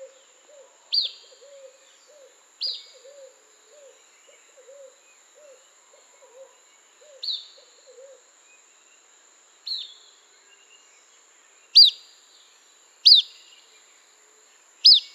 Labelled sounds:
Yellow-bellied Flycatcher (Empidonax flaviventris)
- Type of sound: call